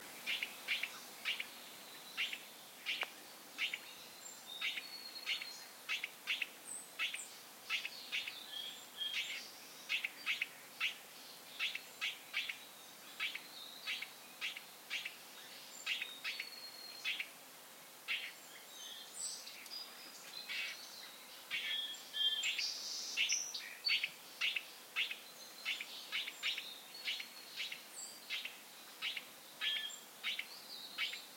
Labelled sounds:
Bewick's Wren (Thryomanes bewickii)
- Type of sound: call
- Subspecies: eremophilus
- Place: Bill Williams River NWR, Arizona, United States
- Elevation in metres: 150
- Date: 2013-02-01 10:00
- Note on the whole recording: Double-note calls given after a bout of singing. Calling from dense mesquite/tamarisk thicket